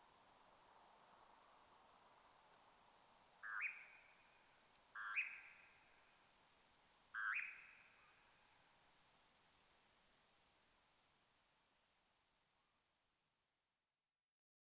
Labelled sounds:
European Nightjar (Caprimulgus europaeus)